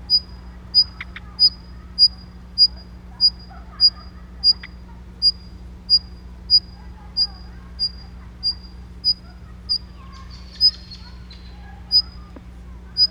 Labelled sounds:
Daurian Redstart (Phoenicurus auroreus)
- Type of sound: call